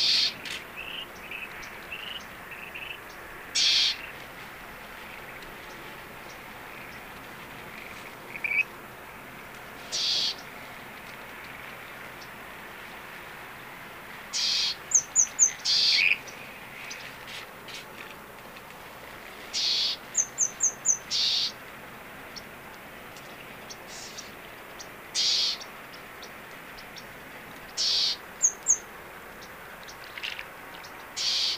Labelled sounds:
Black-tailed Gnatcatcher (Polioptila melanura)
- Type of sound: song